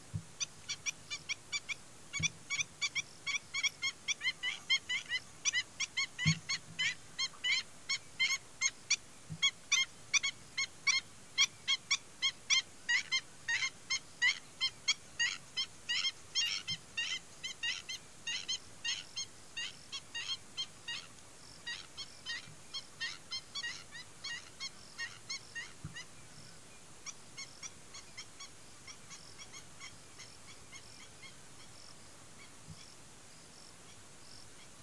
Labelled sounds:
Black-winged Stilt (Himantopus himantopus)
- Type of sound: flight call
- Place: Montsià (near Els Muntells), Tarragona, Catalunya, Spain
- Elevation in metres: 0
- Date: 2022-05-22 06:00